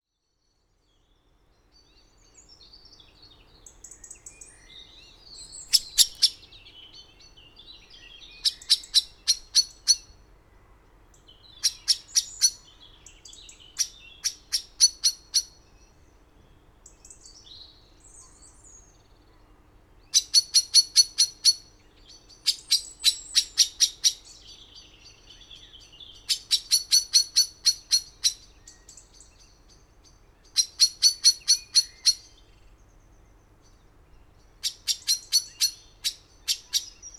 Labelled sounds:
Common Blackbird (Turdus merula)
- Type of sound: call
- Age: adult
- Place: Rùm, Highland Council, Scotland, United Kingdom
- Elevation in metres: 10
- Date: 2022-03-27 20:30